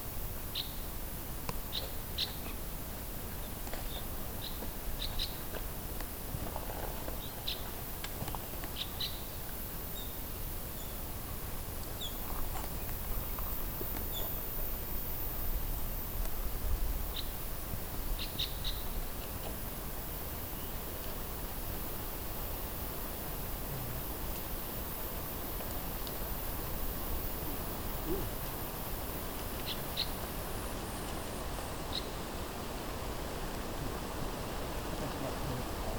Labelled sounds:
Chestnut-tailed Starling (Sturnia malabarica)
- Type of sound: call
- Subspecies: nemoricola
- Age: adult
- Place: Chroab (near Tnaot Chum), Baray, Kampong Thom Province, Cambodia
- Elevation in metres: 10
- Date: 2023-02-22 09:00
- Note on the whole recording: Calling by the cow carcasses at the Baeng Toal vulture restaurant where they seemed to be foraging on the insects there